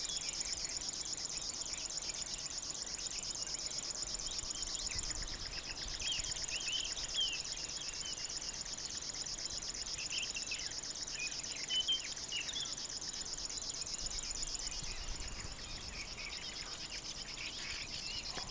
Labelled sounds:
River Warbler (Locustella fluviatilis)
- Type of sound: song